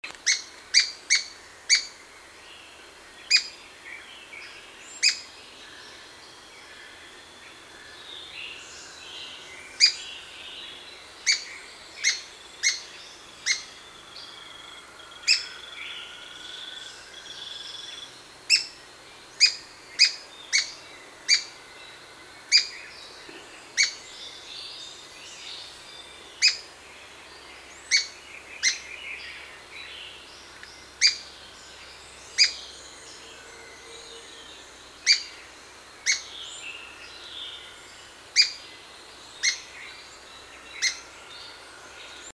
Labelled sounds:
White-throated Spadebill (Platyrinchus mystaceus)
- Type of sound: call
- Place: Serra da Bocaina State Park. Parati-Cunha road, Brazil
- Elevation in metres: 750
- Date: 2003-01-02 06:06
- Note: edge of montane forest - single bird